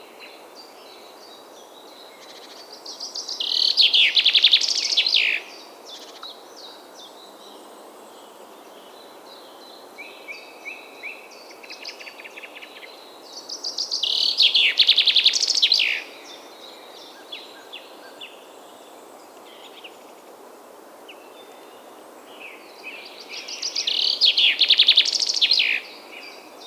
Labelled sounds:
Common Chaffinch (Fringilla coelebs)